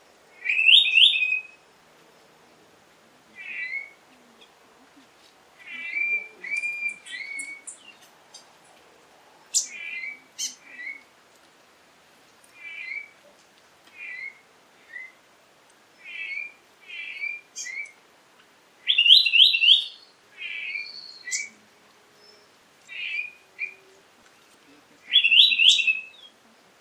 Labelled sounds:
Helmeted Manakin (Antilophia galeata)